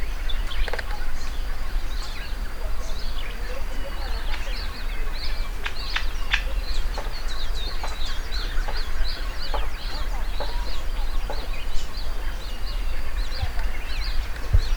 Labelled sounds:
Grey-striped Spurfowl (Pternistis griseostriatus)
- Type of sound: call